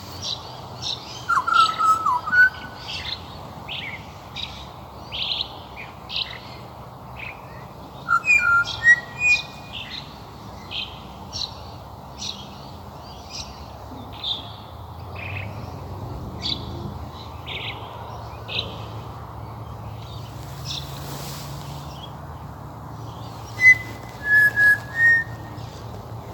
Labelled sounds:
Pied Butcherbird (Cracticus nigrogularis)
- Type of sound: dawn song
- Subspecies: nigrogularis
- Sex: male
- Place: Bundaberg Central, Bundaberg Regional, Queensland, Australia
- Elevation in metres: 10
- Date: 2020-09-28 05:20